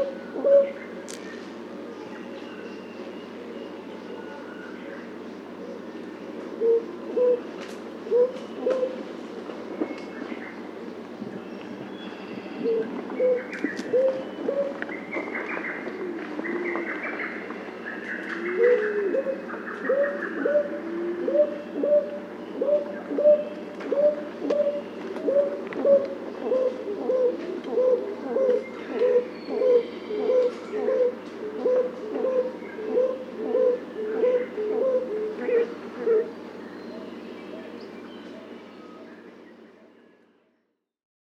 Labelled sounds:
Northern Boobook (Ninox japonica)
- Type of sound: song